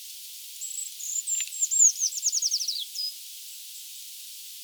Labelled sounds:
Eurasian Treecreeper (Certhia familiaris)
- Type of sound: song
- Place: Malzéville, Meurthe-et-Moselle, Grand Est, France
- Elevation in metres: 380
- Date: 2017-01-15 09:00